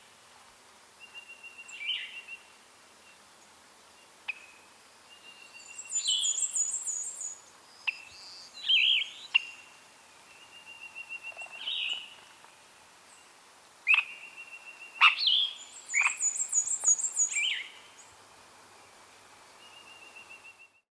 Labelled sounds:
Yellow-throated Vireo (Vireo flavifrons)
- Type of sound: song